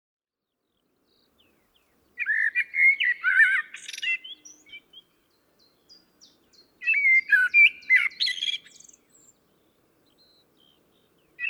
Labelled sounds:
Common Blackbird (Turdus merula)
- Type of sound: song
- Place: Stange, Hedmark, Norway
- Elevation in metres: 150
- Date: 2019-05-14 17:04